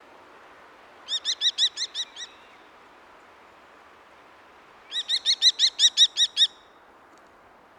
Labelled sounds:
Common Kestrel (Falco tinnunculus)
- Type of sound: call
- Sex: male
- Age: adult
- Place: Wallington, Northumberland, United Kingdom
- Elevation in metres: 130
- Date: 1998-02-01 08:00